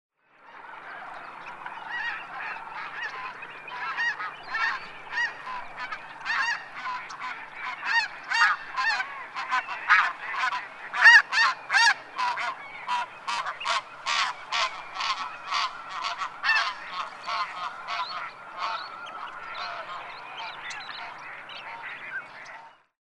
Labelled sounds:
Snow Goose (Anser caerulescens)
- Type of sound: flight call
- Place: Vendel Road, Salton Sea NWR, Brawley, Imperial County, California, United States
- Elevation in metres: -70
- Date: 2017-12-31 09:21
- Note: four in flight nearby